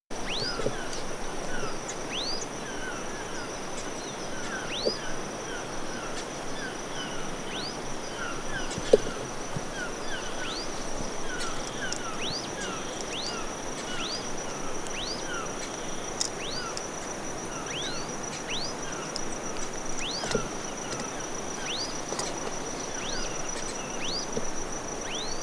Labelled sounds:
Long-tailed Tyrant (Colonia colonus)
- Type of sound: call
- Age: adult
- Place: Pava Negra Nature Reserve - Florencia, Caquetá., Colombia
- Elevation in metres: 1400
- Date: 2023-08-21 15:30